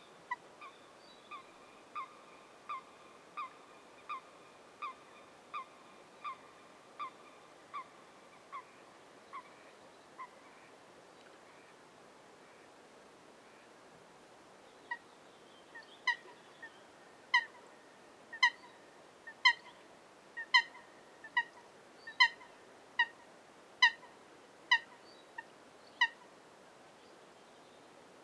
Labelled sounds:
Eurasian Coot (Fulica atra)
- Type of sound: call